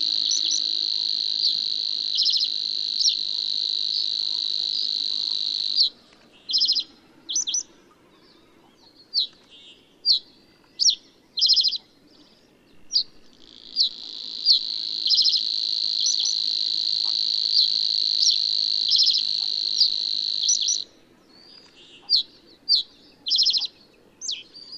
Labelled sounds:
Savi's Warbler (Locustella luscinioides)
- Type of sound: song